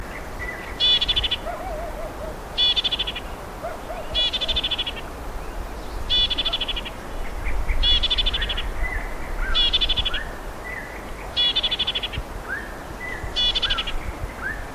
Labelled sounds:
Chinese White-browed Rosefinch (Carpodacus dubius)
- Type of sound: call
- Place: Mengbi Pass, Maerkang-Balangshan highway, Sichuan, China
- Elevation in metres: 3900
- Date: 2011-06-12